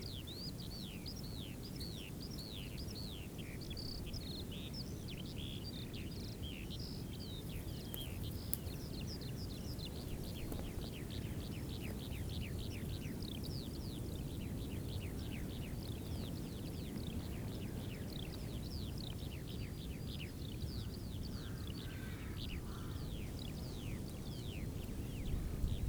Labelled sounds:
Eurasian Skylark (Alauda arvensis)
- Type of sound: song